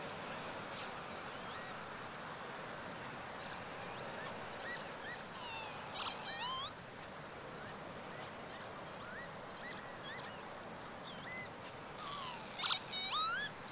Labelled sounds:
Northern Lapwing (Vanellus vanellus)
- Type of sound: nocturnal flight call